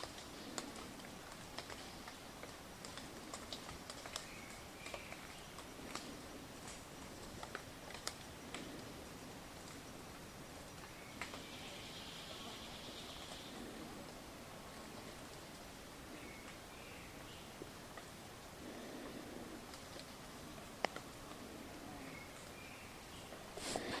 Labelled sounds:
Comoros Thrush (Turdus bewsheri)
- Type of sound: song